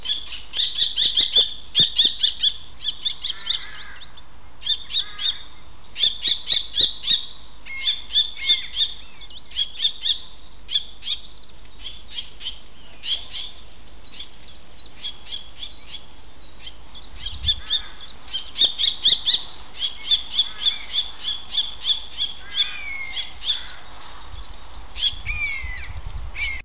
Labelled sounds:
Common Kestrel (Falco tinnunculus)
- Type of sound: flight call
- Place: Osterholz (near Ritterhude), Niedersachsen, Germany
- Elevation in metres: 8
- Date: 2019-04-20 09:00